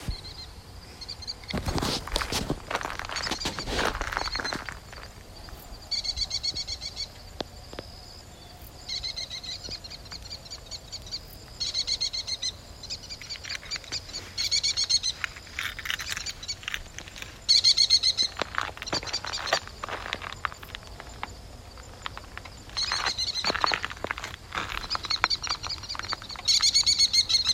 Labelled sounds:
American Kestrel (Falco sparverius)
- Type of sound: alarm call
- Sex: female, male
- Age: adult
- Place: CR 469, Merkel, Jones County, Texas, United States
- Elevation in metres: 550
- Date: 2020-09-25 19:00
- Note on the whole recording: Amplified. Male and female birds were agitated by nearby dove hunters shooting shotguns and by the presence of a Swainson's Hawk